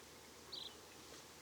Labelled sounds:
Curlew Sandpiper (Calidris ferruginea)
- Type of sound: flight call
- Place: Île-de-Sein, Finistère, Bretagne, France
- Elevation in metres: 0
- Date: 2020-09-01 08:00